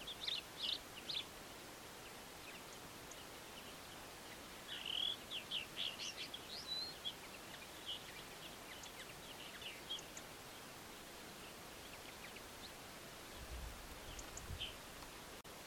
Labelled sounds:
Common Linnet (Linaria cannabina)